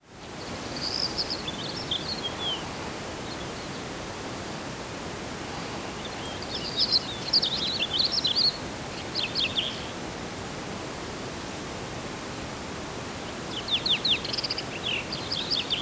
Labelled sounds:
Thekla's Lark (Galerida theklae)
- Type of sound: song
- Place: Tanoeiro, Castro Marim, Faro, Portugal
- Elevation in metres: 80
- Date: 2020-01-28 11:26